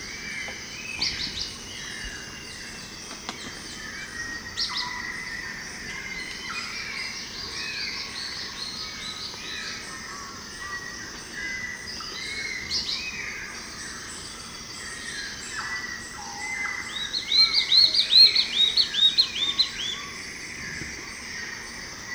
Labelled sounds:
Spot-backed Antbird (Hylophylax naevius)